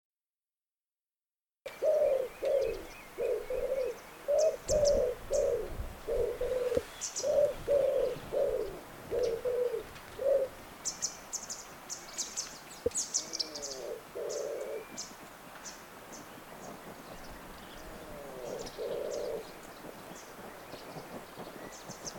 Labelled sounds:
Common Wood Pigeon (Columba palumbus)
- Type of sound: song
- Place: OTTENBY, Mörbylånga Municipality, Kalmar län, Sweden
- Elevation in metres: 0
- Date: 2021-04-28 14:00
- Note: Recorded with my ZOOM H5 Handy Recorder. High Pass Filter applied with Audacity. Sitting in a tree singing